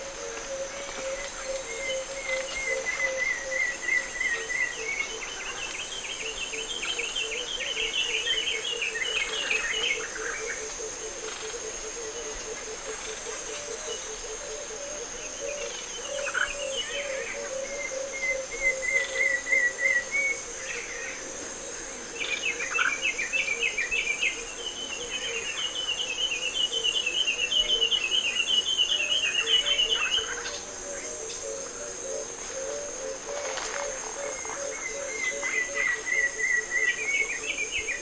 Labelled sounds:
Kemp's Longbill (Macrosphenus kempi)
- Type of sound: song
- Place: Kakum NP, Ghana
- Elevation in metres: 140
- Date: 2018-02-04 09:00